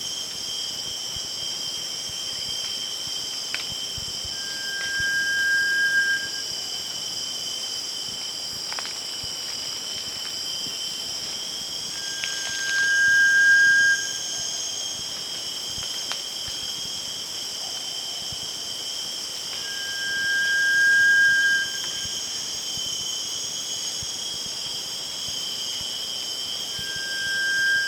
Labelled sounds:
Rail-babbler (Eupetes macrocerus)
- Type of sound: song